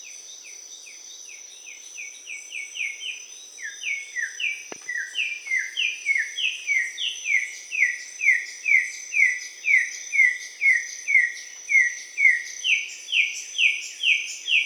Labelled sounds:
Olive Tanager (Chlorothraupis frenata)
- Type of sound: song
- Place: Reserva Natural La Isla Escondida, Orito, Putumayo, Colombia
- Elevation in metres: 850
- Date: 2018-12-29 06:00